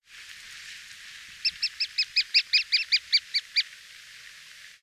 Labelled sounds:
Common Miner (Geositta cunicularia)
- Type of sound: call
- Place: Pomacocha Lake, Junín, Peru
- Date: 2008-08-08 07:15
- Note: ID certainty 100%. (Archiv. tape 539 side A track 17 seq. A)